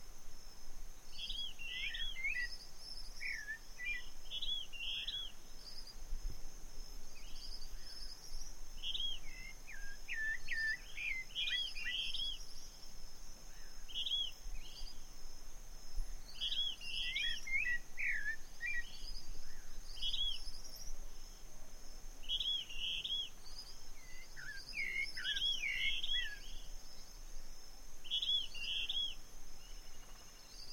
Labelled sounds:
Yellow-bellied Elaenia (Elaenia flavogaster)
- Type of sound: dawn song
- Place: Surama, Guyana
- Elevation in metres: 100
- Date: 2010-03-17 05:40